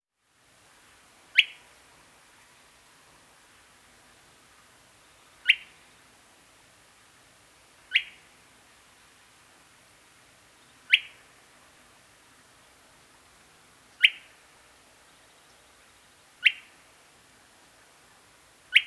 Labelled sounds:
Brown-crested Flycatcher (Myiarchus tyrannulus)
- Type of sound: call
- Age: adult
- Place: Madera Canyon area, AZ, United States
- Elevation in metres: 1500
- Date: 2022-05-04 06:11